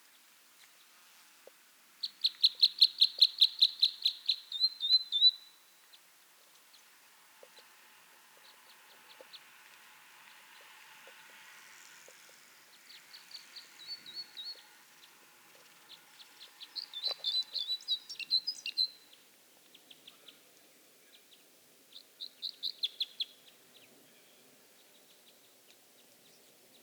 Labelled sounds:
Red Crossbill (Loxia curvirostra)
- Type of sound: song
- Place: Málaga, Málaga, Andalucía, Spain
- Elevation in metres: 900
- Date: 2017-10-12 10:30